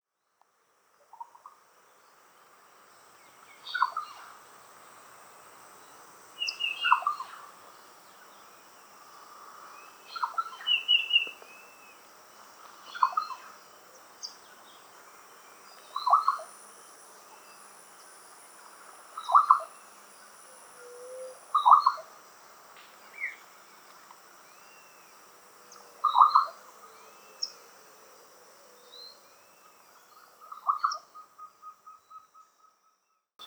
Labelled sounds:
Yellow-rumped Cacique (Cacicus cela)
- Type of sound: call
- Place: Pipeline-road, Gamboa, Panama
- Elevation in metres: 50
- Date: 2023-12-18 07:43